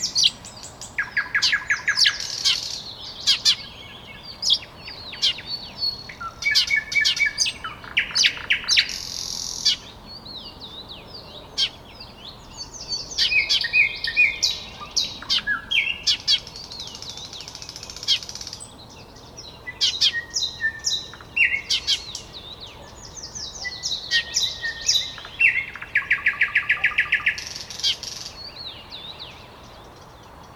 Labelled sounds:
Eurasian Tree Sparrow (Passer montanus)
- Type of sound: call